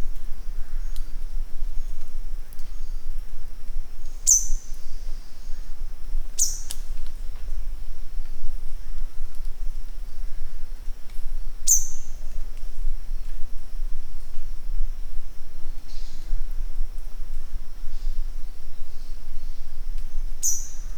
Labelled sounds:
Chestnut-capped Warbler (Basileuterus delattrii)
- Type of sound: call